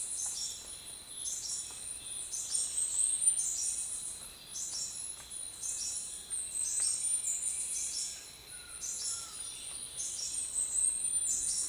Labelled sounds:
Chestnut-capped Brushfinch (Arremon brunneinucha)